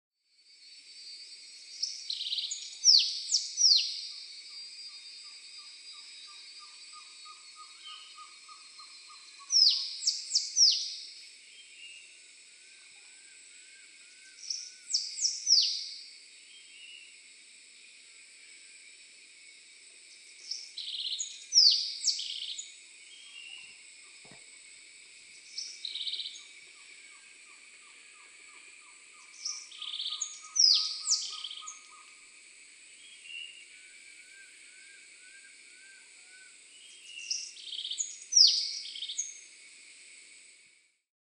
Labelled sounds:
White-lored Euphonia (Euphonia chrysopasta)
- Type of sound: song
- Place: Mozeskreek area, W Suriname, Suriname
- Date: 2014-03-14 11:30